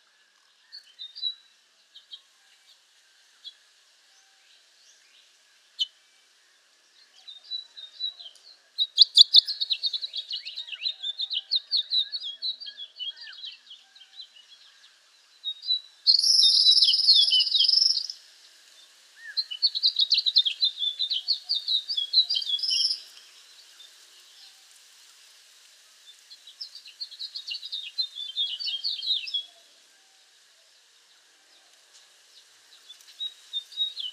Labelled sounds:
House Finch (Haemorhous mexicanus)